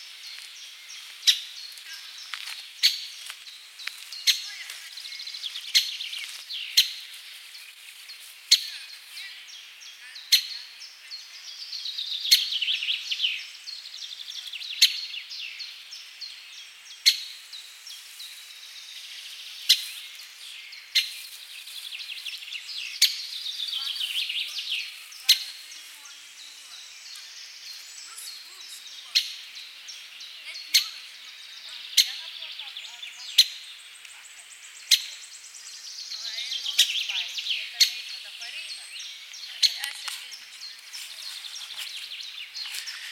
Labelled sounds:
Great Spotted Woodpecker (Dendrocopos major)
- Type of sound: call